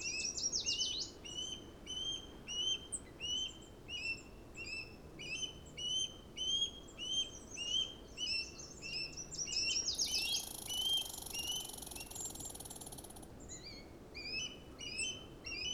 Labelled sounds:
Western Osprey (Pandion haliaetus)
- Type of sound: call